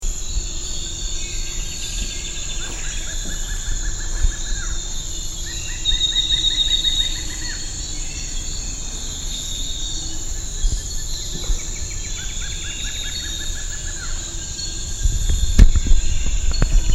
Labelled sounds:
Plain-winged Antshrike (Thamnophilus schistaceus)
- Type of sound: song
- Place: Careiro, Amazonas, Brazil
- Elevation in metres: 20
- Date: 2010-06-06 10:00